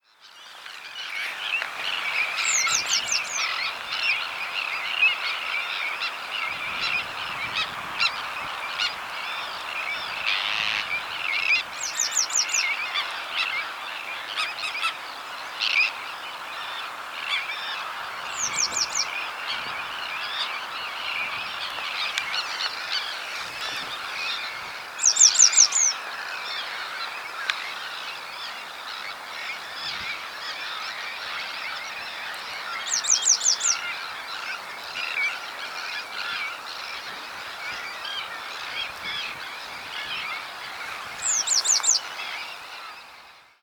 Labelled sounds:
Western Yellow Wagtail (Motacilla flava)
- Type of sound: song
- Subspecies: flavissima
- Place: Schoorl, Bergen, North Holland, Netherlands
- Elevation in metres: 10
- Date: 2020-05-28 21:17